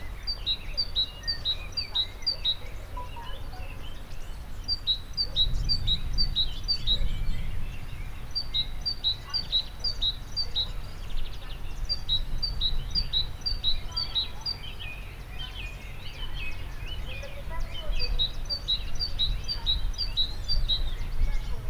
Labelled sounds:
Great Tit (Parus major)
- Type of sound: song
- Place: Trento (near Sopramonte), Trentino, Trentino-Alto Adige, Italy
- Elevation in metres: 600
- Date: 2020-03-20 10:10